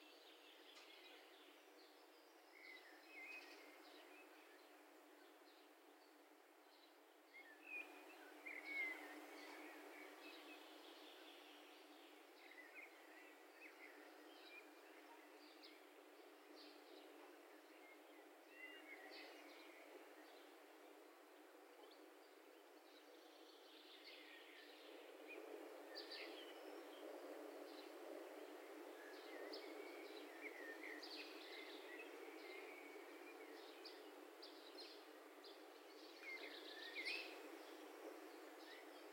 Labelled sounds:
House Sparrow (Passer domesticus)